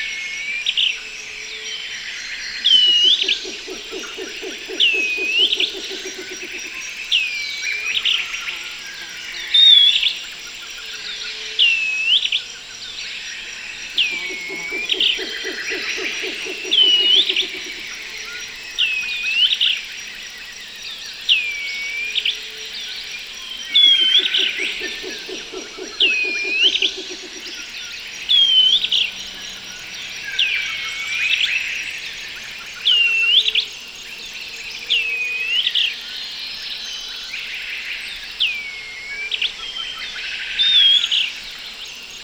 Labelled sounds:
Flammulated Flycatcher (Ramphotrigon flammulatum)
- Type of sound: dawn song